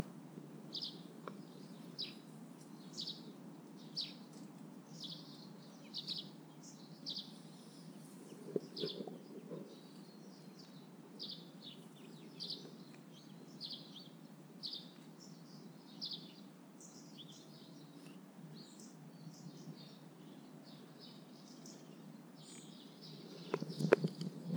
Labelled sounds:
Eurasian Tree Sparrow (Passer montanus)
- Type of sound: alarm call, call
- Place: Bobingen / Schwettinger -in Bayern, Germany
- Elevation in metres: 516
- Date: 2022-10-18